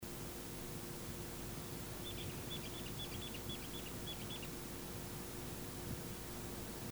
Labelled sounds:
D'Orbigny's Chat-Tyrant (Ochthoeca oenanthoides)
- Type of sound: call
- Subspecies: oenanthoides
- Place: Cochabamba: Cerro Kheñwa Sandora, Bolivia
- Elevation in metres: 4150
- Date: 1987-04-14
- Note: Ref. tape 4A 163